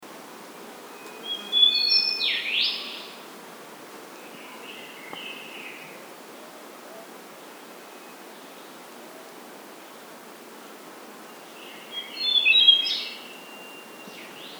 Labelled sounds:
White-tailed Robin (Myiomela leucura)
- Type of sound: song
- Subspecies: leucura
- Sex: male
- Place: Laojunshan NP, Yibin, Sichuan, China
- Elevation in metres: 1450
- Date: 2013-05-22 08:00